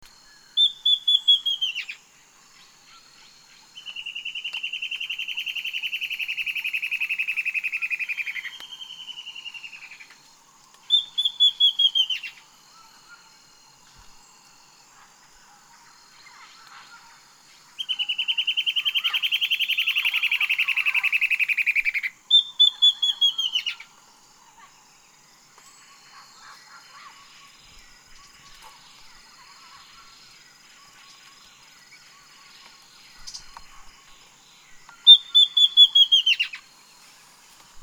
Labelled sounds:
Southern Chestnut-tailed Antbird (Sciaphylax hemimelaena)
- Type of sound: song
- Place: Purus River, Boca do Acre, State of Amazonas, Brazil
- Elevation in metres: 150
- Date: 2017-06-22 07:00